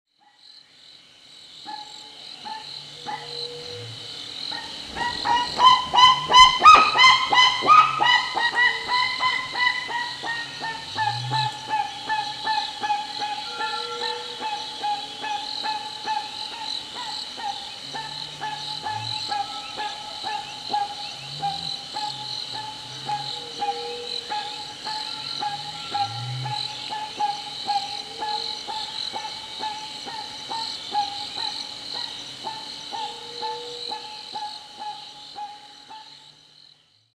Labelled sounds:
Crested Guan (Penelope purpurascens)
- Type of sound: Call
- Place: Santa Rosa National Park, Costa Rica
- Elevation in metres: 300
- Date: 2004-04-27 07:00